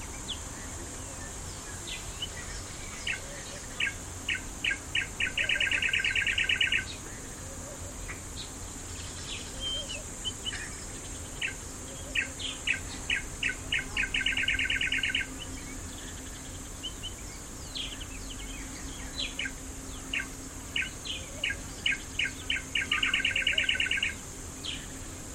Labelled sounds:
Little Rush Warbler (Bradypterus baboecala)
- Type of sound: song